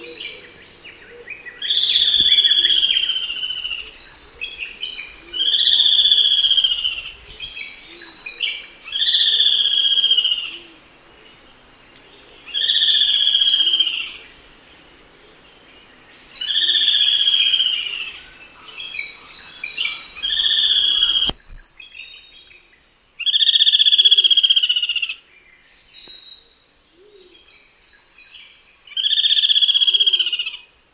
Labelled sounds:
Cinnamon-banded Kingfisher (Todiramphus australasia)
- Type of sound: call, song
- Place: Sumba - forest patch km 51, Indonesia
- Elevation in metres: 650
- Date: 2015-07-09 09:00